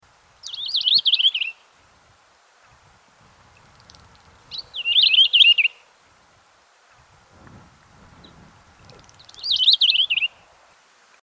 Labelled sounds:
Ashy Cisticola (Cisticola cinereolus)
- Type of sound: song
- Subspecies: schillingsi
- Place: Mega-Soda area, Oromia, Ethiopia
- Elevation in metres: 1500
- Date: 2015-12-20